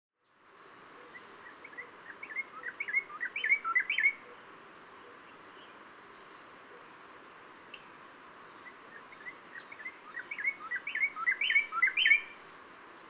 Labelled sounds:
White-browed Robin-Chat (Cossypha heuglini)
- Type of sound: song
- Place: Popa Falls, Namibia
- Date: 2016-11-17 18:00